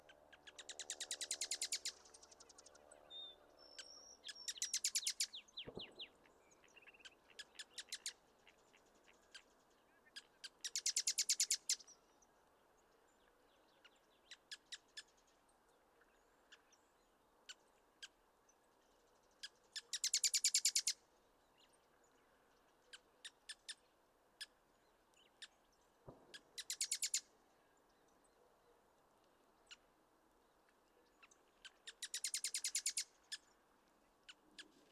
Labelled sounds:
Striped Sparrow (Oriturus superciliosus)
- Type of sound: song
- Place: Parque Estatal Sierra Morelos, Toluca de Lerdo, Toluca, Estado de México, Mexico
- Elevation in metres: 2700
- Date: 2022-02-14 09:00